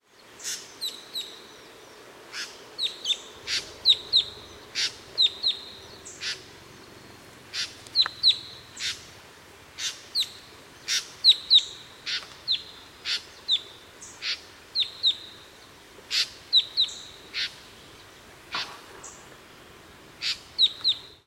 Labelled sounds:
Ashy Drongo (Dicrurus leucophaeus)
- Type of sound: song
- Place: Doi Ang Khang, North Western Thailand, Thailand
- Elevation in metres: 1400
- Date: 2011-12-16 06:00